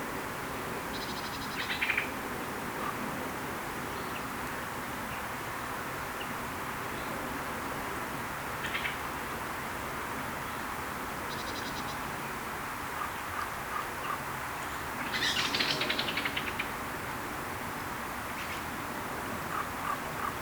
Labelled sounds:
Fieldfare (Turdus pilaris)
- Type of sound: call
- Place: Gemeinde Schlins (near Schlins), Feldkirch, Vorarlberg, Austria
- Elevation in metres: 480
- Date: 2021-09-05 09:00
- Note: ZOOM H4n Pro, creek with trees and shrubs in open field, sounds a little bit like Blackbird